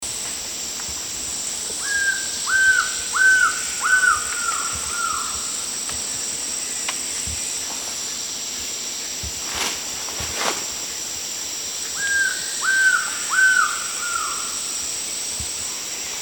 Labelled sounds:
Black-throated Trogon (Trogon rufus)
- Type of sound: song
- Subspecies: sulphureus
- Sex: male
- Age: adult
- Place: Tupana lodge, Amazonas, Brazil
- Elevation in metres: 40
- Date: 2020-08-15 07:30